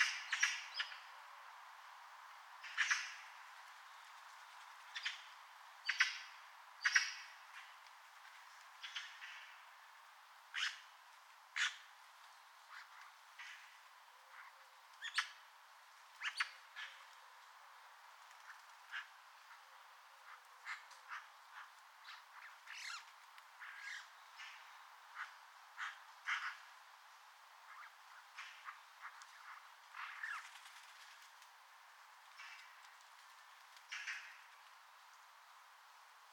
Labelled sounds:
Eurasian Magpie (Pica pica)
- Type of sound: call